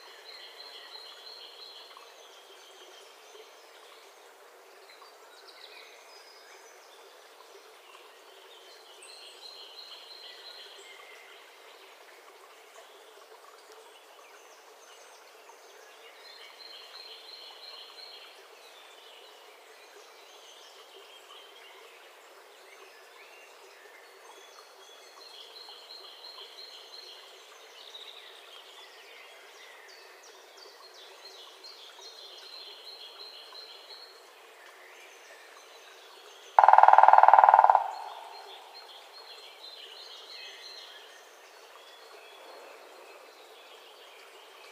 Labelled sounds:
Grey-headed Woodpecker (Picus canus)